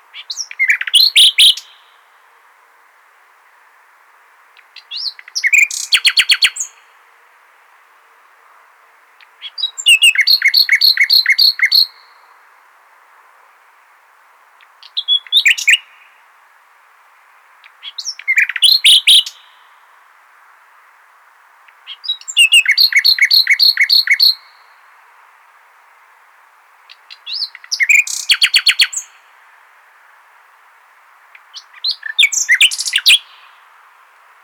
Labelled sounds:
Common Nightingale (Luscinia megarhynchos)
- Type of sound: song